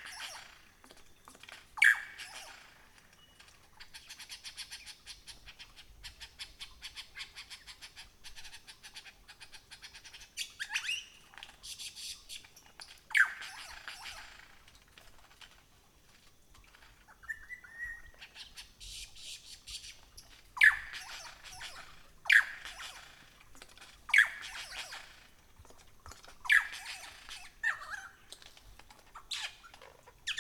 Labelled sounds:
Superb Lyrebird (Menura novaehollandiae)